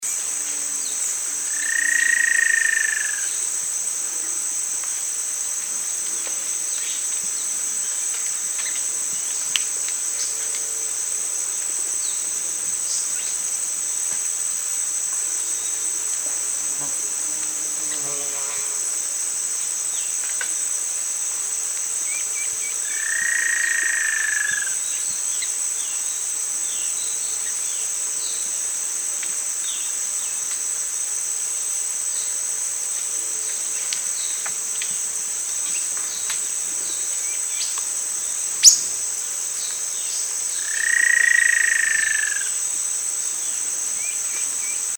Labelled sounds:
Predicted Antwren (Herpsilochmus praedictus)
- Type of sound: song
- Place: Humaitá, AM. Sítio Boa Fé, Brazil
- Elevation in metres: 80
- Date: 2003-03-31 12:25